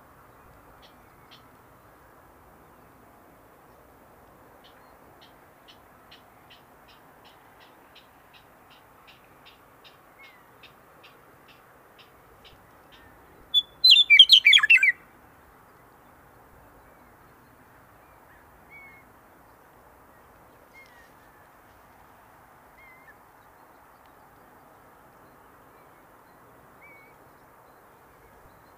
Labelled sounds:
Western Meadowlark (Sturnella neglecta)
- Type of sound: song